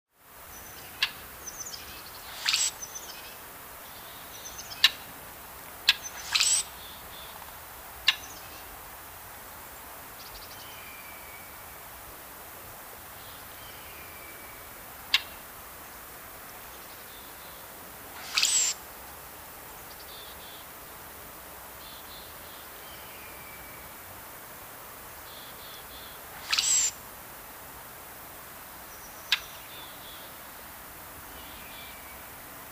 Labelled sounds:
Brewer's Blackbird (Euphagus cyanocephalus)
- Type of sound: call, flight call, song
- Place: Mount Laguna, Noble Canyon trail, San Diego County, California, United States
- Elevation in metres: 1700
- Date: 2017-02-08 10:06
- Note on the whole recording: eight of both sexes on top of tree, I only noted one male vocalizing though at least a second one is heard later in recording, flight at end